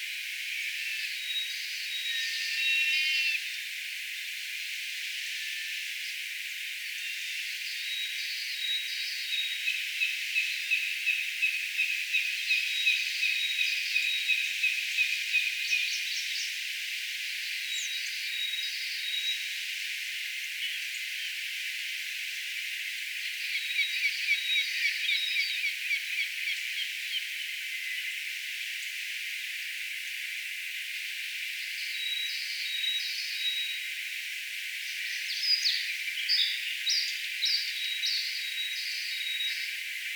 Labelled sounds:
Great Tit (Parus major)
- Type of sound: song